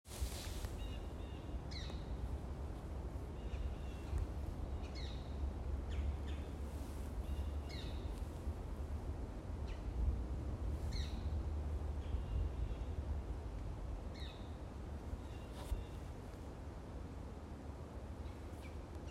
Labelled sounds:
Northern Flicker (Colaptes auratus)
- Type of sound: call
- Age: adult
- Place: 43.0901, -89.4287, United States
- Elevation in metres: 280
- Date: 2022-12-29 09:53
- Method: in the hand
- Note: Recording unmodified. Loud and sharp keer calls of a NOFL somewhere in the canopy. Audio shows direction comparison with the equivalent and similar calls of RBWO nearby, which has more nasally rolling call. Calls not very close and wind picking up higher in trees may affect sound